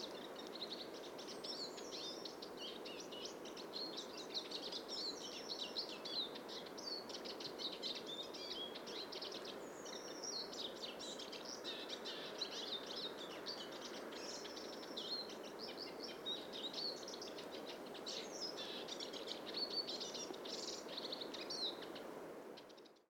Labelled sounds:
Eurasian Siskin (Spinus spinus)
- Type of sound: song